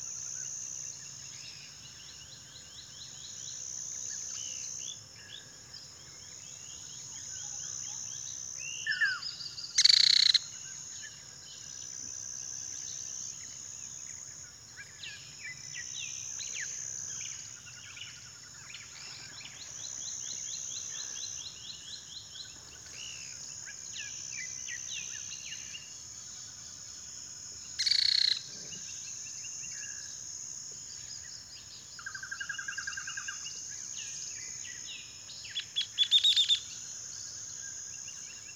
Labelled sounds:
Mouse-colored Tyrannulet (Phaeomyias murina)
- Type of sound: song